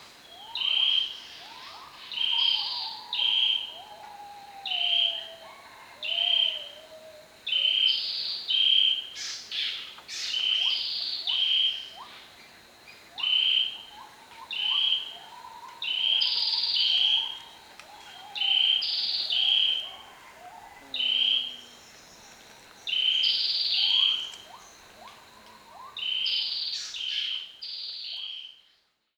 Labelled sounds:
Dark-necked Tailorbird (Orthotomus atrogularis)